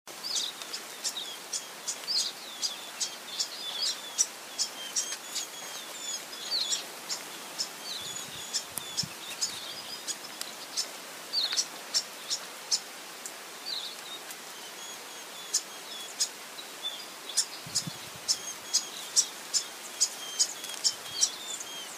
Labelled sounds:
Mangrove Fantail (Rhipidura phasiana)
- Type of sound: call
- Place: Broome Bird Observatory, Western Australia, Australia
- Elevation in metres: 5
- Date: 2015-05-04 06:55